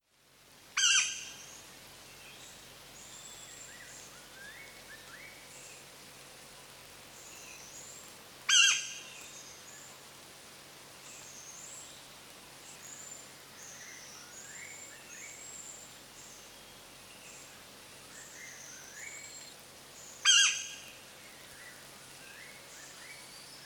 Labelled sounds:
Greater Yellownape (Chrysophlegma flavinucha)
- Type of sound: call
- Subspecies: wrayi
- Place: Fraser's Hill, Pahang, Malaysia
- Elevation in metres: 1200
- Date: 1988-02-13 14:00